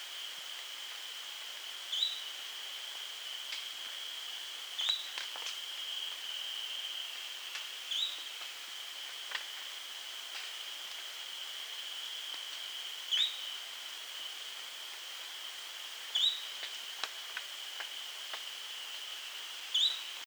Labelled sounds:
Painted Manakin (Machaeropterus eckelberryi)
- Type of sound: song